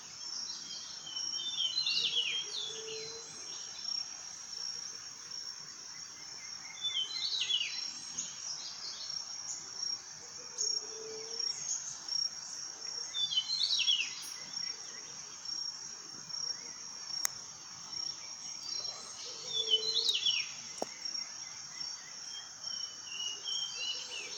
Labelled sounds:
Rufous-breasted Wren (Pheugopedius rutilus)
- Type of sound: song